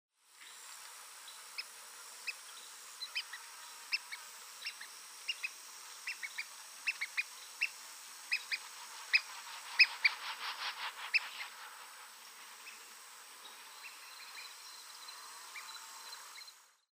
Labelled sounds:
Black-bellied Whistling Duck (Dendrocygna autumnalis)
- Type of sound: flight call
- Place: River Lakes Conservation Area near Viera, Brevard Co, Florida, United States
- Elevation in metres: 0
- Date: 2015-08-28 08:31